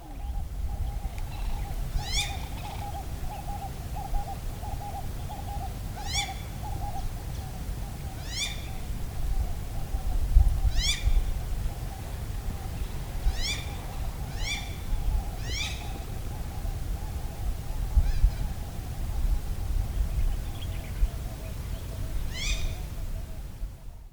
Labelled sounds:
African Wattled Lapwing (Vanellus senegallus)
- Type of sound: call
- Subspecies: senegallus
- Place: Gonse Forest, Burkina Faso
- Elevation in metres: 280
- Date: 2013-03-24 07:00
- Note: Calls (alarm?) by a pair near a dry riverbed